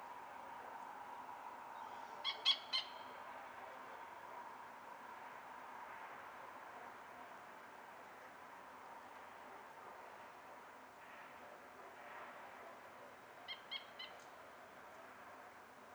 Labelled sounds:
Common Moorhen (Gallinula chloropus)
- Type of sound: nocturnal flight call
- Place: Vigo, Pontevedra, Galicia, Spain
- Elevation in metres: 30
- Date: 2024-02-02 04:10